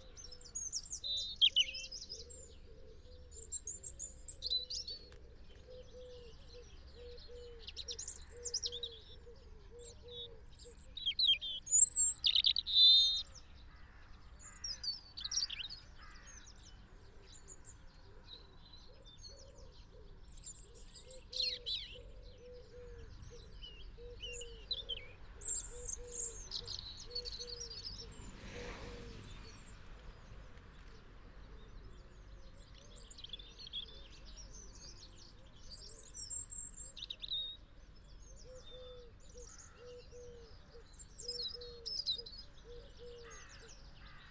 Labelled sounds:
European Robin (Erithacus rubecula)
- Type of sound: song